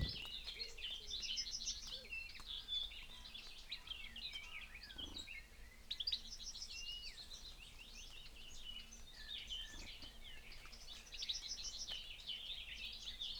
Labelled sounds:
Eurasian Blackcap (Sylvia atricapilla)